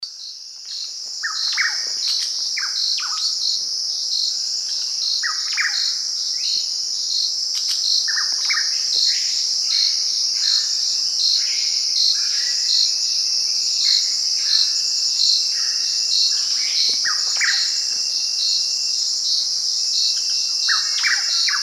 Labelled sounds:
Raja Ampat Pitohui (Pitohui cerviniventris)
- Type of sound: call
- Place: Saporkren, Waigeo Selatan, Kabupaten Raja Ampat, Papua Barat, Indonesia
- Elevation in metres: 200
- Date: 2016-09-28 08:30